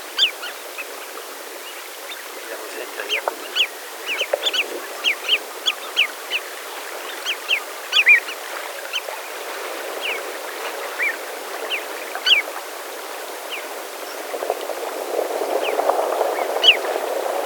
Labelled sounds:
Marsh Sandpiper (Tringa stagnatilis)
- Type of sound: call
- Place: Narin Nuur, Dornod, Mongolia
- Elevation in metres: 600
- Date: 2019-07-17 09:00